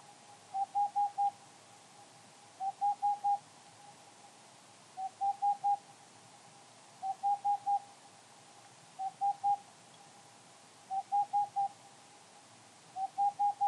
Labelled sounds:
Boreal Owl (Aegolius funereus)
- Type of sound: song